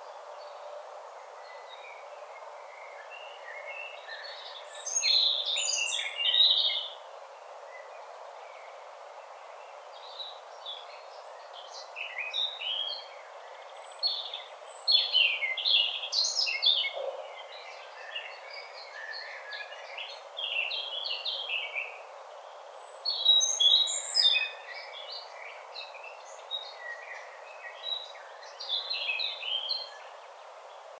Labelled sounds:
European Robin (Erithacus rubecula)
- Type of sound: song